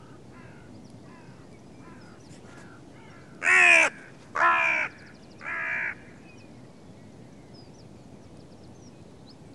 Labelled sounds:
Hooded Crow (Corvus cornix)
- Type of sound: flight call
- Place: Ballyvoge, Cork, County Cork, Ireland
- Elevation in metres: 50
- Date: 2022-03-25 07:00